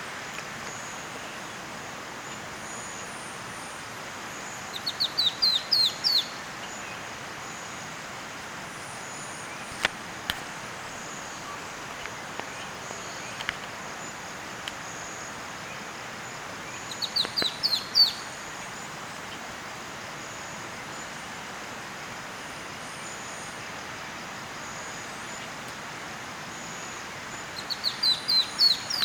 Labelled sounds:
Black-throated Antbird (Myrmophylax atrothorax)
- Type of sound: song